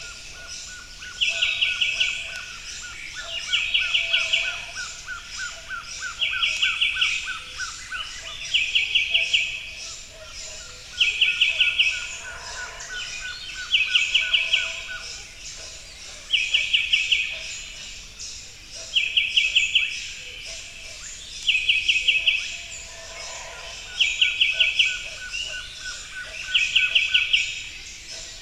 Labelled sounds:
Green Shrike-Vireo (Vireolanius pulchellus)
- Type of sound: song
- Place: Bonampak, Chiapas, Mexico
- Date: 2003-04-09 07:30
- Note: ID certainty 100%. (Archiv. tape 162 side B track 41 seq. A)